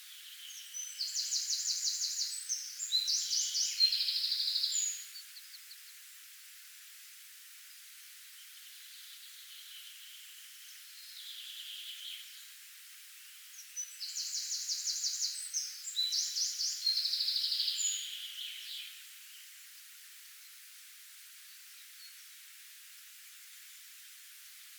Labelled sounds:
Eurasian Wren (Troglodytes troglodytes)
- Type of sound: song